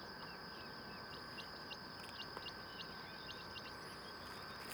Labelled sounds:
Harlequin Quail (Coturnix delegorguei)
- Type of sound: song
- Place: Alsaruriyah, Abu ʽArish, Jazan Province, Saudi Arabia
- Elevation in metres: 30
- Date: 2024-03-03 07:00